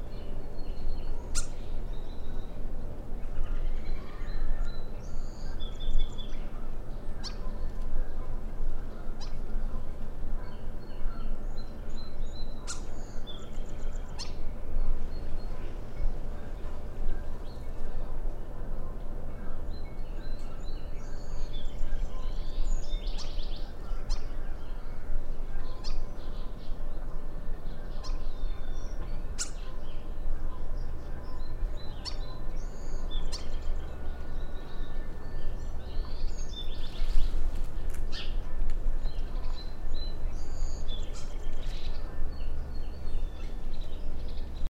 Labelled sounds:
Common Starling (Sturnus vulgaris)
- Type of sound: song